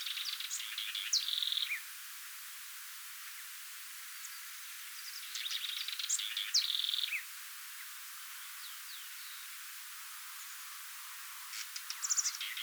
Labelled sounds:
House Wren (Troglodytes aedon)
- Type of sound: song